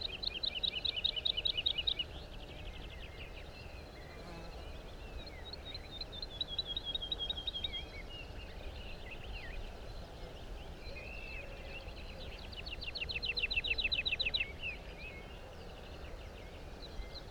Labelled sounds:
Woodlark (Lullula arborea)
- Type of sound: song